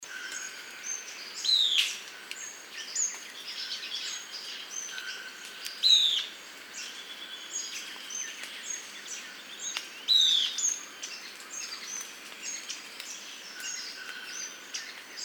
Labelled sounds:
Euler's Flycatcher (Lathrotriccus euleri)
- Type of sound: song
- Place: Serra da Bocaina. Casa da Bocaina, Brazil
- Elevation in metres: 1100
- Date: 2005-01-24 07:07